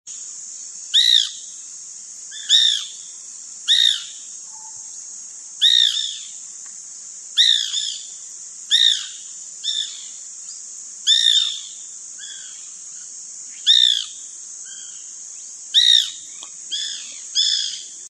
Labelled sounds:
White Woodpecker (Melanerpes candidus)
- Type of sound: alarm call, call
- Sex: female, male
- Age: adult
- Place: Coqueiro Seco, Alagoas, Brazil
- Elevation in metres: 20
- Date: 2021-05-02 08:30